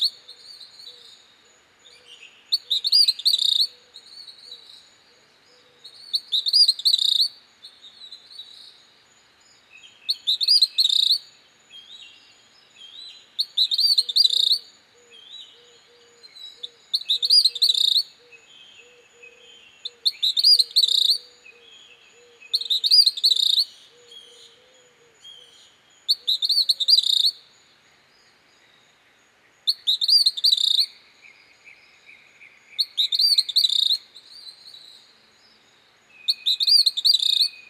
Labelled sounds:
Grey Kingbird (Tyrannus dominicensis)
- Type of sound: dawn song